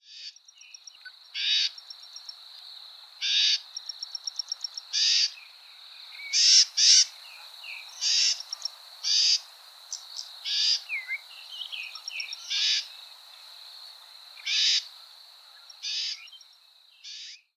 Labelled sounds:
Common Whitethroat (Curruca communis)
- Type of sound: alarm call
- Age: adult
- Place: JB Marks Local Municipality, Southern DC, North West, South Africa
- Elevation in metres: 1400
- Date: 2020-01-19 07:30
- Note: Calling from thick shrubs